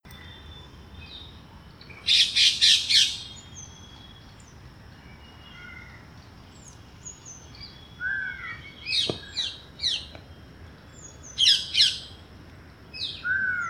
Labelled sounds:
Rose-ringed Parakeet (Psittacula krameri)
- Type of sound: call
- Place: Indian Institute of Technology Bombay, Mumbai Suburban, Maharashtra, India
- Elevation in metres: 50
- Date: 2020-08-03 18:00